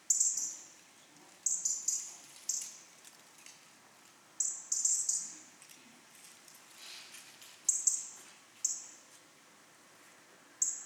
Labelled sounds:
European Robin (Erithacus rubecula)
- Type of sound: call